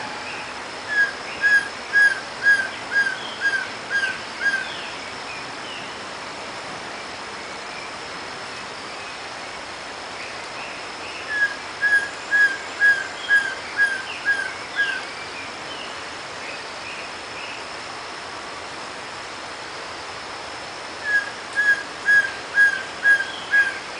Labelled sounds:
Black-throated Trogon (Trogon rufus)
- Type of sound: song
- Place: Vidal Ramos, Santa Catarina, Brazil
- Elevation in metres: 400
- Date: 2011-10-19 15:29